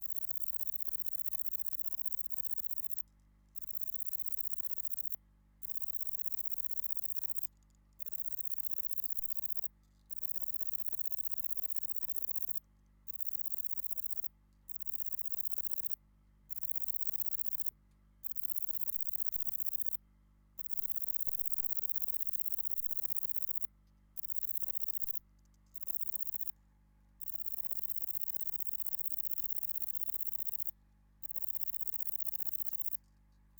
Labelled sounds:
Bicolorana bicolor
- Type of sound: calling song
- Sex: male
- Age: adult
- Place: Crimea, Ayanskoe vodohranilishte and Chetyrdag, Ukraine
- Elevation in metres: 300
- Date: 2010-07-28 00:17
- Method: studio recording